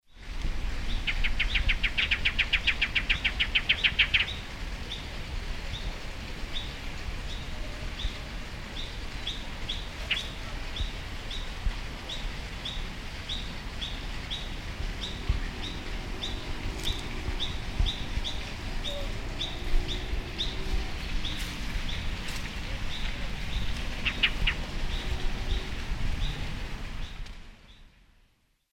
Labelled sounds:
Spot-breasted Oriole (Icterus pectoralis)
- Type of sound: call
- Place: Hotel Robledal, Alajuela, Costa Rica
- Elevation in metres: 850
- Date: 2018-07-15 15:54
- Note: Chatter calls. After the first series there is a long gap and a couple more notes at 00:24. Habitat: suburban garden